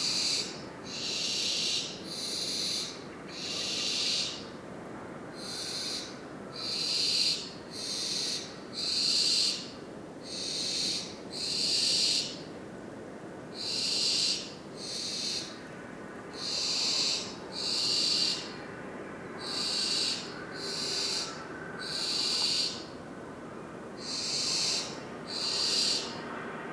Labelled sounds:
Western Barn Owl (Tyto alba)